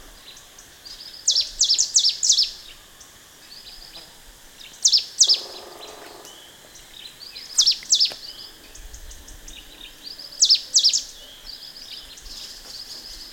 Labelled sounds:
Rufescent Prinia (Prinia rufescens)
- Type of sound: song
- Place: Dong Nai, Tân Phú, Đồng Nai, Vietnam
- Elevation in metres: 120
- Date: 2018-03-24 11:30
- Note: In low vegetation next to road north of Park HQ